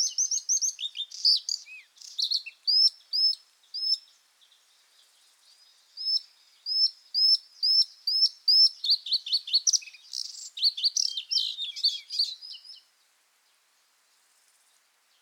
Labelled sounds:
Bluethroat (Luscinia svecica)
- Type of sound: song